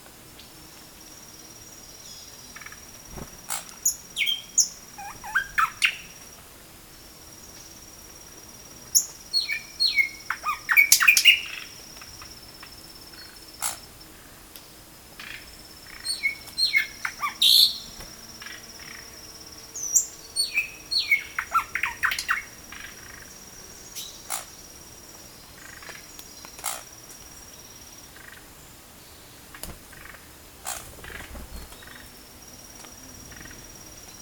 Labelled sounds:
Thrush Nightingale (Luscinia luscinia)